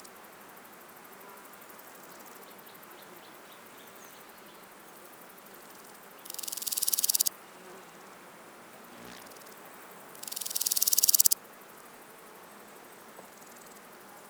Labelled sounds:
Chorthippus apicalis
- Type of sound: calling song